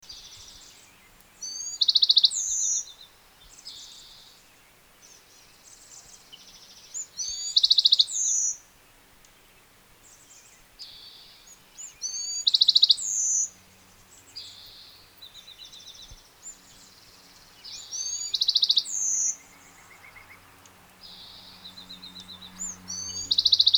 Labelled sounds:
Bewick's Wren (Thryomanes bewickii)
- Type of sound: song
- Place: Mt Tolmie, Victoria, Vancouver Island, British Columbia, Canada
- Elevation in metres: 100
- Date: 2019-05-18 08:40